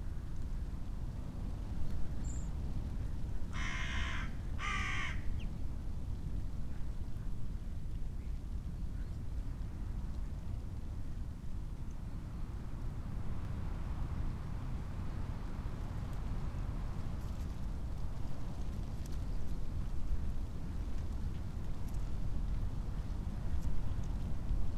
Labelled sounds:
Carrion Crow (Corvus corone)